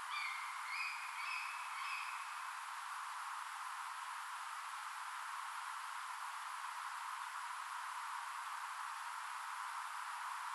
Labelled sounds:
Tawny Owl (Strix aluco)
- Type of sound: call